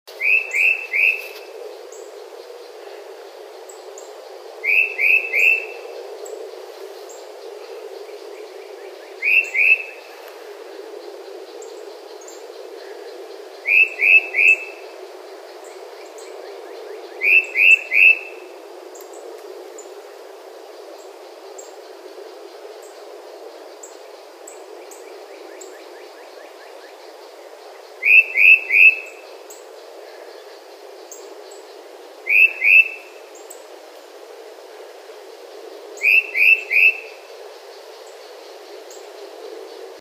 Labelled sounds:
Tufted Titmouse (Baeolophus bicolor)
- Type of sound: song
- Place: Wallisville, Chambers County, Texas, United States
- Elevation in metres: 10
- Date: 2015-03-29 09:00